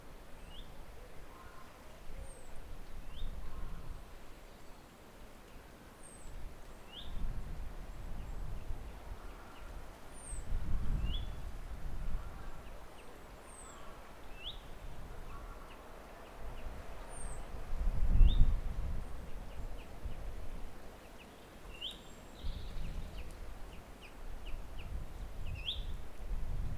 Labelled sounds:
Common Chaffinch (Fringilla coelebs)
- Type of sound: call
- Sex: male
- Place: Kinloch, Isle of Rum Scotland, United Kingdom
- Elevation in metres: 10
- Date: 2021-03-18 09:25
- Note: Huit type call from male chaffinch and Robin seep call